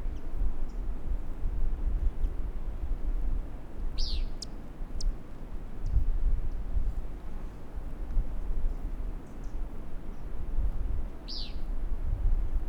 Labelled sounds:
Mountain Elaenia (Elaenia frantzii)